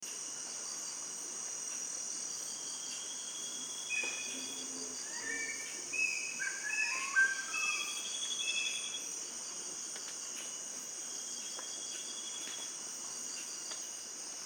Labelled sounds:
Dusky Megapode (Megapodius freycinet)
- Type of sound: song
- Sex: female, male
- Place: Lolobata National Park, Binagara Halmahera, Indonesia
- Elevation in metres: 190
- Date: 2015-01-07 05:28
- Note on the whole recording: Duett song